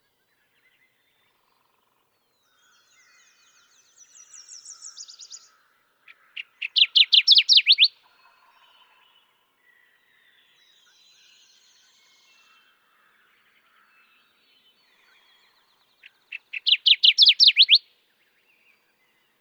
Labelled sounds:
Kirtland's Warbler (Setophaga kirtlandii)
- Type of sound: song